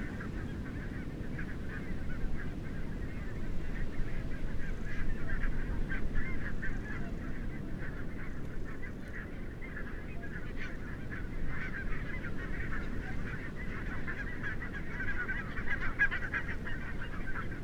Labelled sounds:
Barnacle Goose (Branta leucopsis)